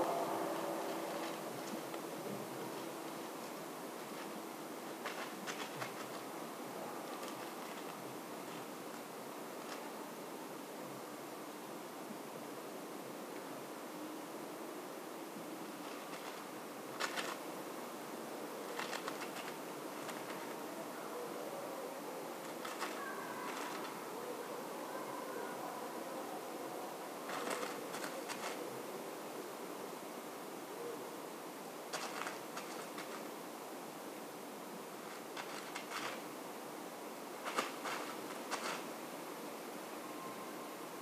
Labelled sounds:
Common Wood Pigeon (Columba palumbus)
- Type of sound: song